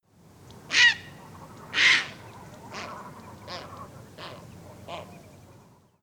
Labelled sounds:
Grey Heron (Ardea cinerea)
- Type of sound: flight call
- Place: Yumurtalık Lagünleri Milli Parkı (Halep çamı ormanı), Adana, Turkey
- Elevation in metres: 0
- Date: 2020-12-13 17:10